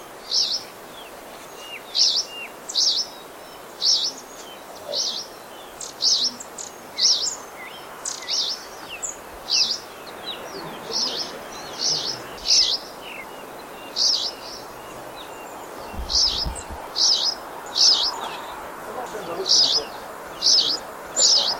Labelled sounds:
Pink-rumped Rosefinch (Carpodacus waltoni)
- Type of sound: call
- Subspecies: waltoni
- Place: Lulang, Xizang, China
- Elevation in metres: 2900
- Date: 2014-07-15 17:30